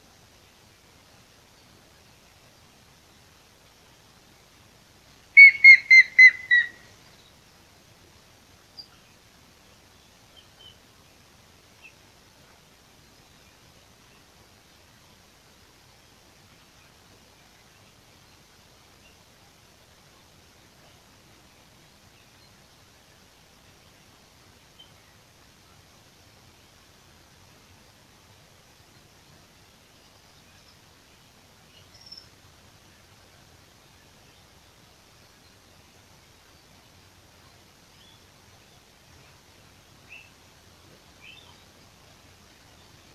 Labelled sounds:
Grey-headed Woodpecker (Picus canus)